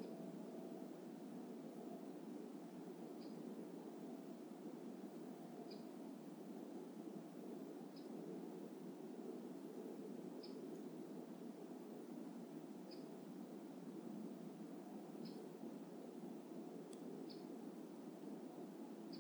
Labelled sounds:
Great Spotted Woodpecker (Dendrocopos major)
- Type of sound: alarm call